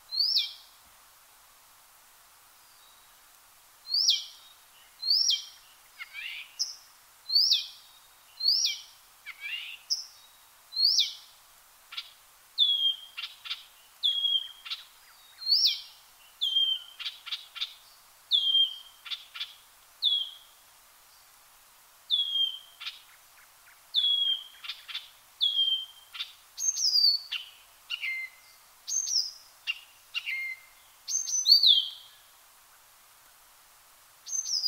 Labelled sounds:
Blyth's Reed Warbler (Acrocephalus dumetorum)